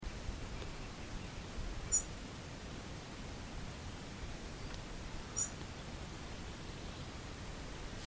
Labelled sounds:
Grey-throated Warbling Finch (Microspingus cabanisi)
- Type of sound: call
- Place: PARNA da Lagoa do Peixe, Tavares, Rio Grande do Sul, Brazil
- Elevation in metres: 0
- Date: 2011-09-21 08:00